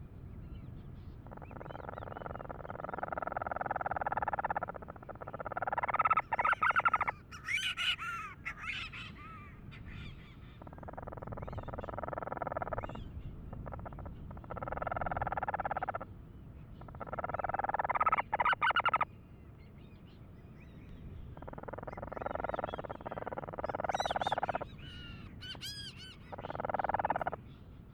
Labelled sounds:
Cape Verde Storm Petrel (Hydrobates jabejabe)
- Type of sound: song
- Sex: male
- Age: adult
- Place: Higher ground in the northeastern part of Raso, Cape Verde
- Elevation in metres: 60
- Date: 2007-03-23 00:14
- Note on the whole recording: Purring calls of a male in its burrow, each ending with a chatter. Some more or less complete chatter calls at the end of purring calls. Response to playback of own purring song. Sound Approach 070323.MR.001453